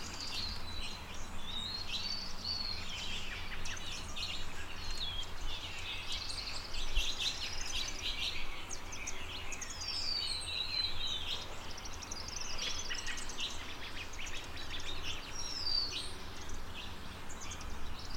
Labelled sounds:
Golden-crowned Sparrow (Zonotrichia atricapilla)
- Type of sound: Recorded on a Marantz PMD661 recorder using a Sennheiser ME66 microphone. playback-used:no